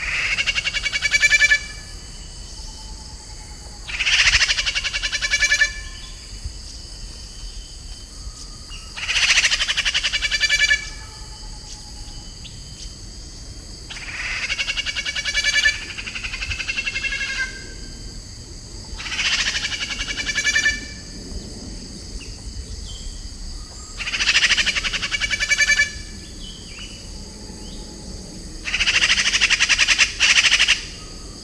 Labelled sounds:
Malayan Black Magpie (Platysmurus leucopterus)